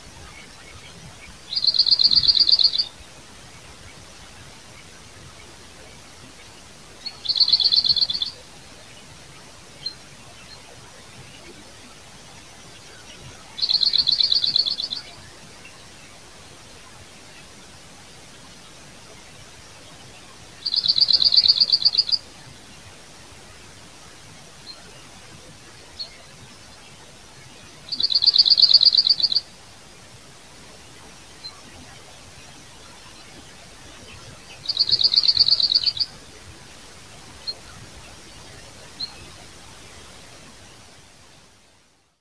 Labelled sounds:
Cirl Bunting (Emberiza cirlus)
- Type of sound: song